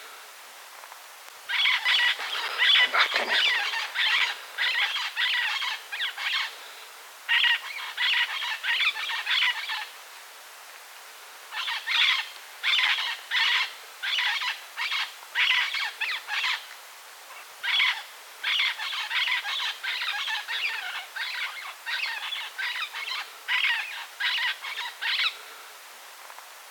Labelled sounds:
Plum-crowned Parrot (Pionus tumultuosus)
- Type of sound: song, subsong
- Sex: female, male
- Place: Corani Forest, Chapare, Departamento de Cochabamba, Bolivia
- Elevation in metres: 2900
- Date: 2022-08-13 16:09